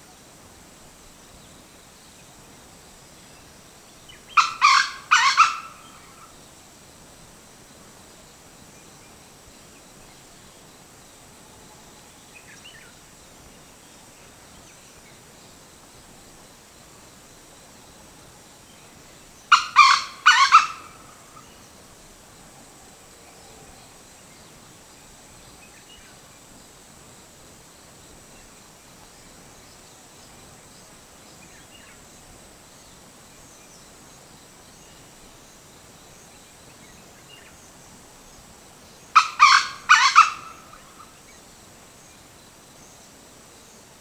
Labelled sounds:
Grey Junglefowl (Gallus sonneratii)
- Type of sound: song